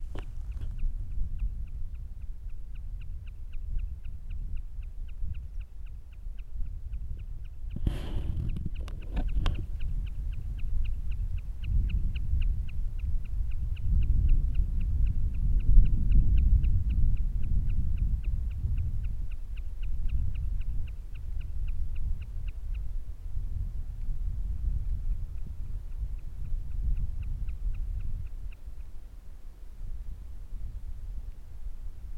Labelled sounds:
Common Snipe (Gallinago gallinago)
- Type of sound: call
- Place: Kilmory, Isle of Rum, Scotland, United Kingdom
- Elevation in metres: 30
- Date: 2021-05-26 11:38